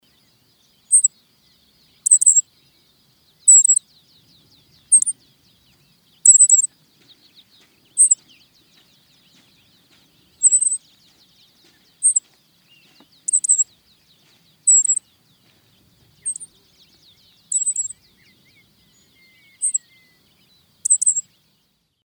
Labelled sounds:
Black-masked Finch (Coryphaspiza melanotis)
- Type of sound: song
- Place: Parque Nacional Serra da Canastra, São Roque de Minas, MG, Brazil
- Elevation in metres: 1350
- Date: 2002-10-31 05:54
- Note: Upland Grassland near source of Rio S‹o Francisco. Male singing perched on grass stem. About 10 mins after playback. This is Song A in our DVD-ROM 'Birds of Brazil'